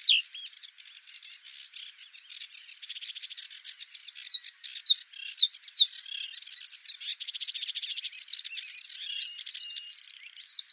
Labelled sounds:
Bluethroat (Luscinia svecica)
- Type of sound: song